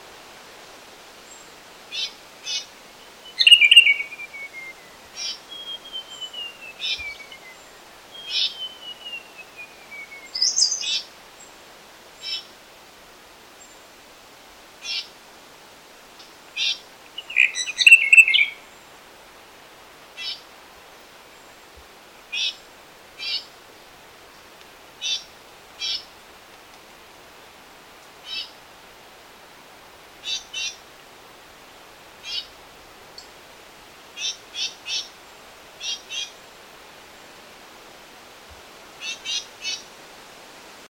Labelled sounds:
Flame-eared Honeyeater (Lichmera flavicans)
- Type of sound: song